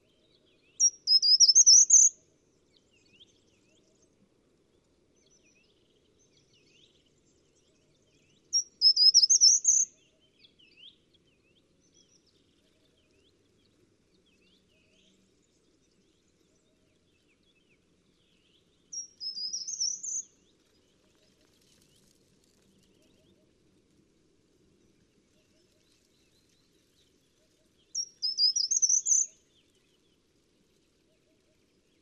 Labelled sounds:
Short-toed Treecreeper (Certhia brachydactyla)
- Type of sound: song